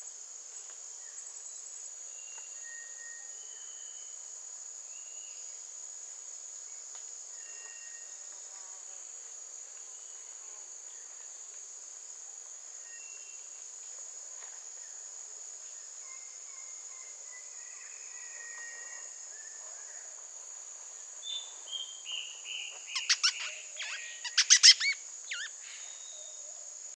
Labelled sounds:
Brown Nunlet (Nonnula brunnea)
- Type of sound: call